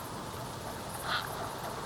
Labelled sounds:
Purple Heron (Ardea purpurea)
- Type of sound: nocturnal flight call
- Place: Carolles, Manche, Normandie, France
- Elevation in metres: 40
- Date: 2021-09-21 23:30